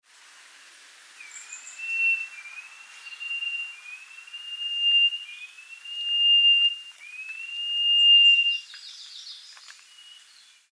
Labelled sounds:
Crossley's Vanga (Mystacornis crossleyi)
- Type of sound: song
- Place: Andasibe, Perinet, Toamasina, Madagascar
- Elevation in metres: 950
- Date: 2019-08-27